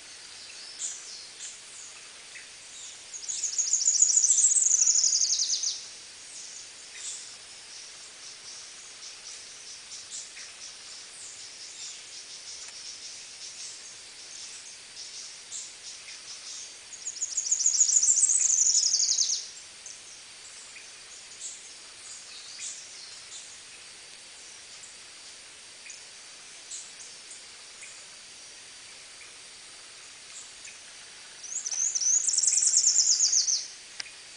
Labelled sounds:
Tropical Parula (Setophaga pitiayumi)
- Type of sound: song